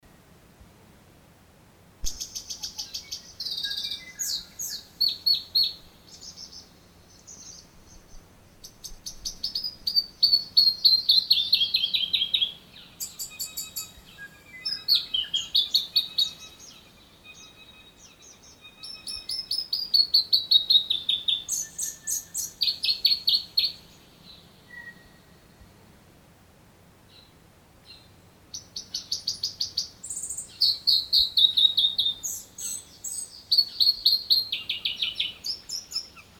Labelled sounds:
North Island Robin (Petroica longipes)
- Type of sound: song
- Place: Tiritiri Matangi Island, New Zealand
- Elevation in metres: 60
- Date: 2012-11-09 07:42